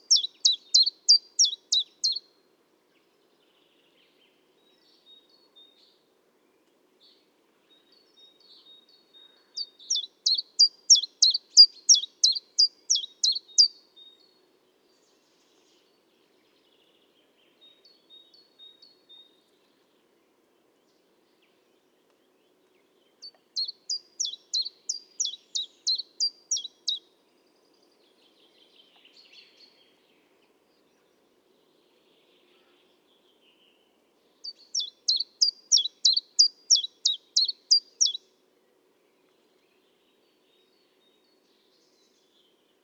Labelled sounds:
Common Chiffchaff (Phylloscopus collybita)
- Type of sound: song